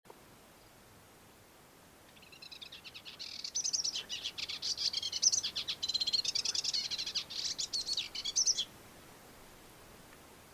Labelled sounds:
Sykes's Warbler (Iduna rama)
- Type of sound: song
- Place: Topar lakes, Topar, Almaty Province, Kazakhstan
- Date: 2009-05-16 14:00